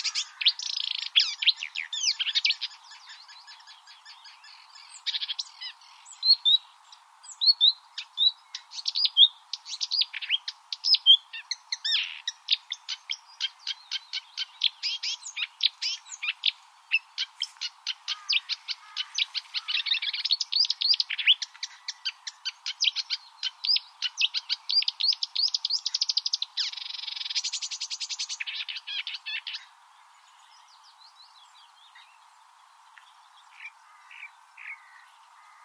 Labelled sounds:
Marsh Warbler (Acrocephalus palustris)
- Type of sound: song